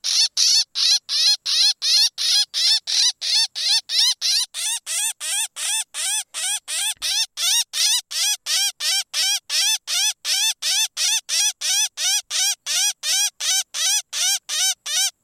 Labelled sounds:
Red-backed Shrike (Lanius collurio)
- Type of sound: alarm call, call
- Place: Batumi, Adjara, Georgia
- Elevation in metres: 200
- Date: 2015-09-09 10:00